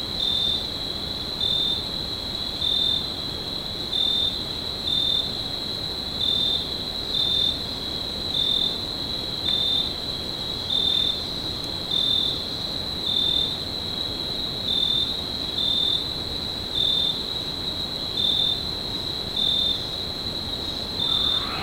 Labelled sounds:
Wattled Guan (Aburria aburri)
- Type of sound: song